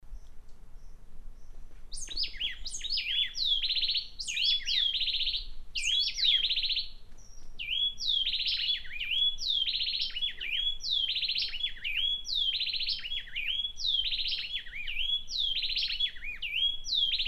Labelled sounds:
Rufous-breasted Wren (Pheugopedius rutilus)
- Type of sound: song
- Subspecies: rutilus
- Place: Finca Ramírez, vereda Ayacucho, San Cayetano, Norte de Santander, Colombia
- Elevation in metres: 550
- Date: 2009-12-20 05:30
- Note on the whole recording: Duet. BSA 769